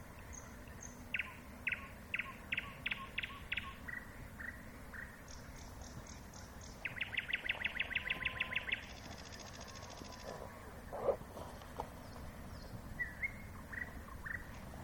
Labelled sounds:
Thrush Nightingale (Luscinia luscinia)
- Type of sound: song